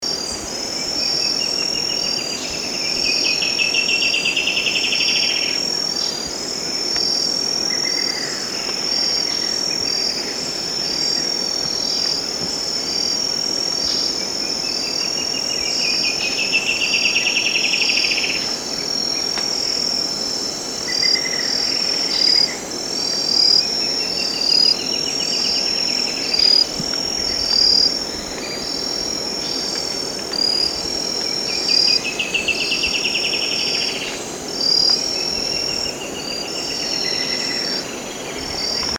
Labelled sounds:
Pygmy Antwren (Myrmotherula brachyura)
- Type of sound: song
- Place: Novo Progresso, State of Pará, Brazil
- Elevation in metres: 260
- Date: 2019-06-18 06:30